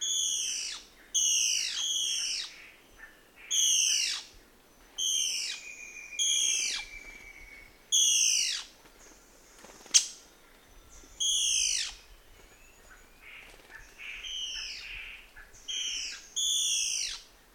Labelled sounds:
Black-spotted Bare-eye (Phlegopsis nigromaculata)